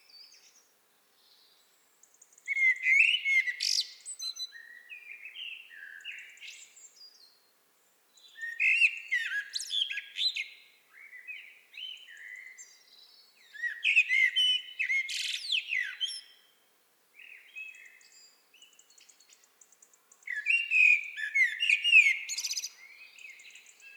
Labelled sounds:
Common Blackbird (Turdus merula)
- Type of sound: song